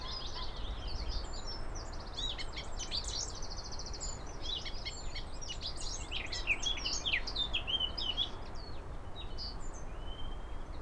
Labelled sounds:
Eurasian Blackcap (Sylvia atricapilla)
- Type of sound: song
- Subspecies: atricapilla
- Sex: male
- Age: adult
- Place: Ryedale District, (near West Lutton), North Yorkshire, England, United Kingdom
- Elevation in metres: 100
- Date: 2020-04-20 06:28
- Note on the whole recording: Blackcap song ... xlr SASS to Zoom H5 ... not filtered ... background noise ... SASS wedged in tree crook ... taken from extended recording